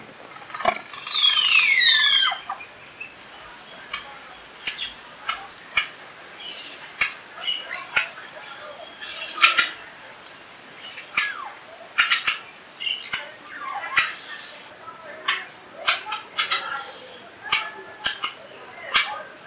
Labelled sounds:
Crested Oropendola (Psarocolius decumanus)
- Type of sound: alarm call, song
- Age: adult
- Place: Reserva do Setor Sítio de Recreio Caraíbas-Goiânia, Goiás, Brazil
- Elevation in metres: 750
- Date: 2020-05-09 12:02